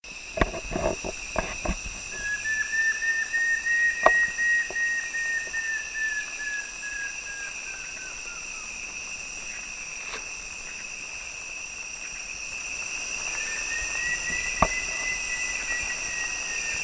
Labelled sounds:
Chocolate-backed Kingfisher (Halcyon badia)
- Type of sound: song
- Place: Kakum National Park, Ghana
- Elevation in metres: 170
- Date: 2013-09-09
- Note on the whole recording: Evening